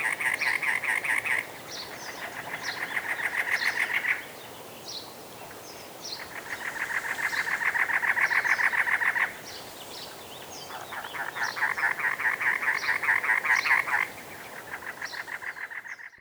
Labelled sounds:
Cactus Wren (Campylorhynchus brunneicapillus)